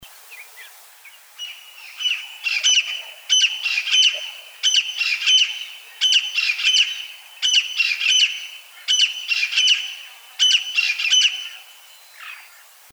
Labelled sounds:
Crested Francolin (Ortygornis sephaena)
- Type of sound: call
- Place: Tarangire National Park, Manyara, Tanzania
- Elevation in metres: 1200
- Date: 2011-11-10 18:03
- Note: One adult calling only once